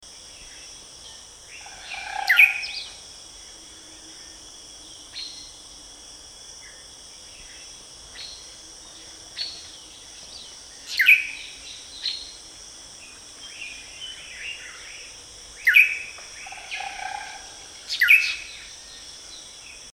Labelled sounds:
Common Square-tailed Drongo (Dicrurus ludwigii)
- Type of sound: call
- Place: Kasanka National Park, Zambia
- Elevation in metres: 1200
- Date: 2023-12-04